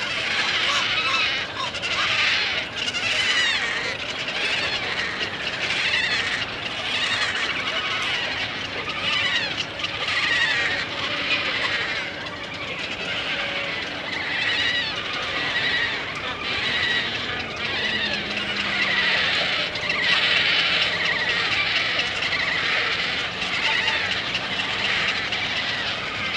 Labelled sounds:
Painted Stork (Mycteria leucocephala)